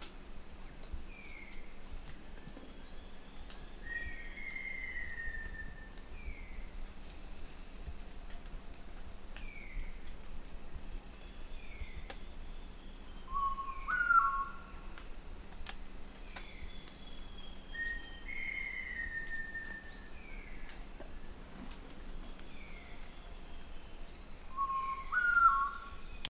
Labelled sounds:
Elusive Antpitta (Grallaria eludens)
- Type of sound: song